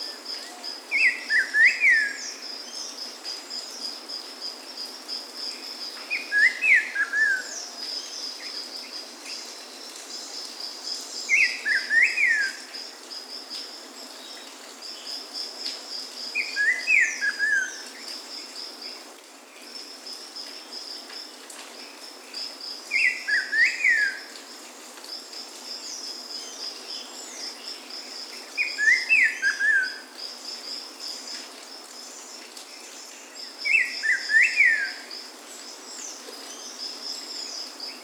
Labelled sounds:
Black-throated Grosbeak (Saltator fuliginosus)
- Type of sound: song